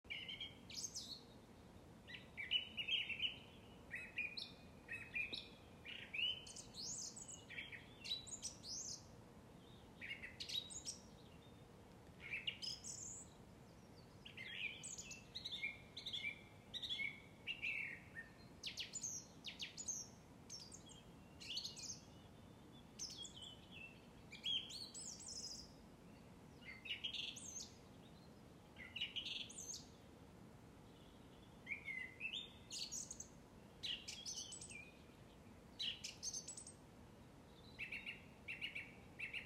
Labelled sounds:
Song Thrush (Turdus philomelos)
- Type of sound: song
- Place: Stjørdal, Trøndelag, Norway
- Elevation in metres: 50
- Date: 2020-04-29 03:30